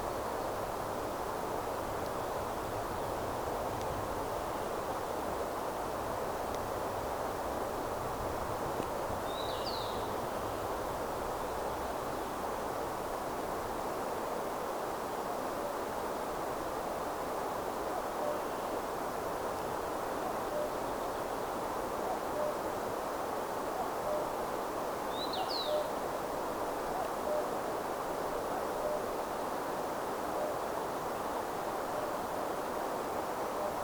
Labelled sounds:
Common Rosefinch (Carpodacus erythrinus)
- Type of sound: song